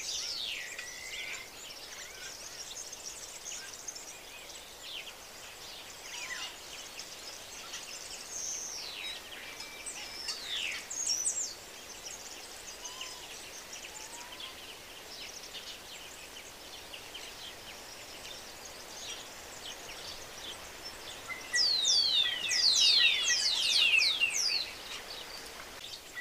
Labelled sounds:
Spotless Starling (Sturnus unicolor)
- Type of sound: call